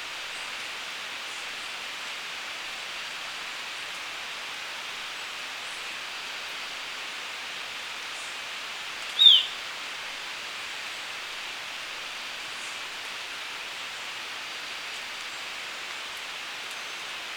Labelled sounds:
Ochre-breasted Antpitta (Grallaricula flavirostris)
- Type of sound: song